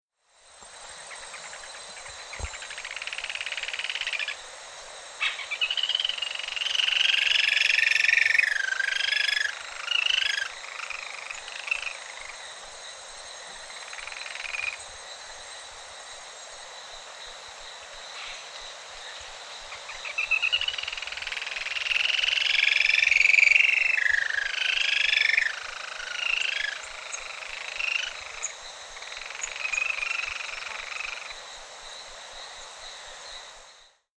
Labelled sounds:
White-eared Jacamar (Galbalcyrhynchus leucotis)
- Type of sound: rattle
- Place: Explornapo, Loreto, Peru
- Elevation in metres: 120
- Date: 2010-07-25 17:30